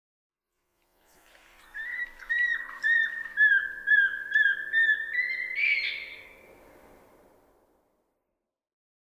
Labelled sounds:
Eurasian Pygmy Owl (Glaucidium passerinum)
- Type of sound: call
- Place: Furnes, Hosbjor, county of Hedmark, Norway
- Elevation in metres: 420
- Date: 2013-10-06 08:30
- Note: Call - typical at authumn